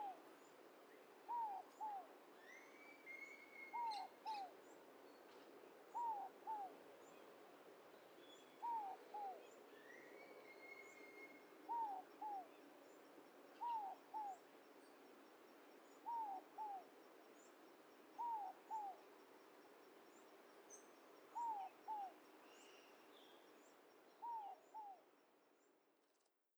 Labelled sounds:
Inca Dove (Columbina inca)
- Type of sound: song